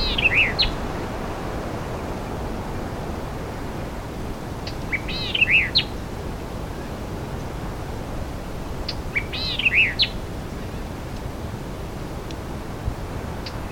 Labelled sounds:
White-eyed Vireo (Vireo griseus)
- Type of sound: song